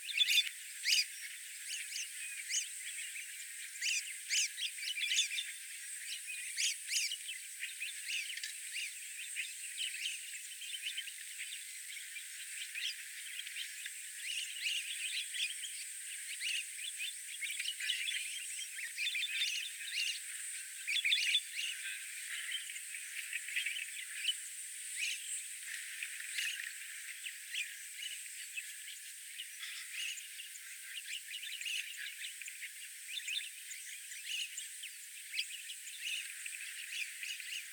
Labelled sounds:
Wattled Starling (Creatophora cinerea)
- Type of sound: call
- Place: Ngorongoro, Arusha Region, Tanzania
- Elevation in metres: 1600
- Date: 2018-06-12 14:00
- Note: Maybe Creatophora cinerea ? Thank you for advise bernard